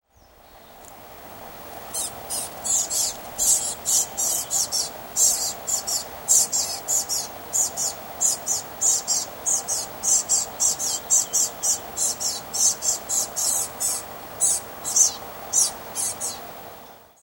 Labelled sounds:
Grey-headed Chickadee (Poecile cinctus)
- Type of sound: begging call
- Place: Kiruna, Norrbottens län, Sweden
- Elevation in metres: 400
- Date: 2014-06-23 10:45
- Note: Nestlings begging from inside a nestbox. Adult bird seen